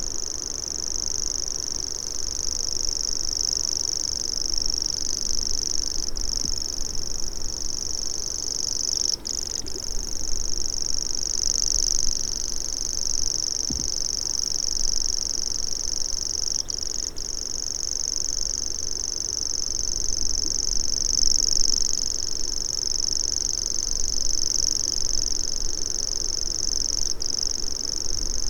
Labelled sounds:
Common Grasshopper Warbler (Locustella naevia)
- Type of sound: song